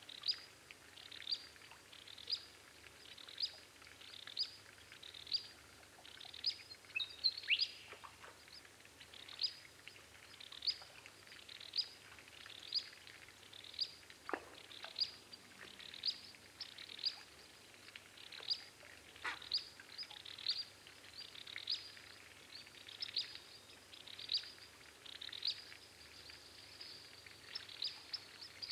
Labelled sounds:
Black-fronted Dotterel (Elseyornis melanops)
- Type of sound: call